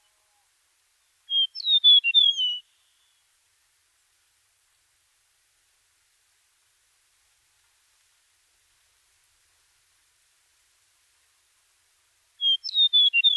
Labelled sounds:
Eastern Meadowlark (Sturnella magna)